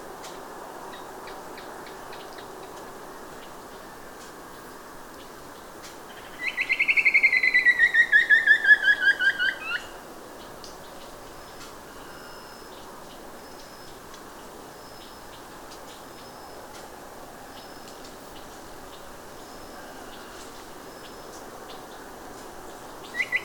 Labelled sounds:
Ivory-billed Woodcreeper (Xiphorhynchus flavigaster)
- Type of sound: song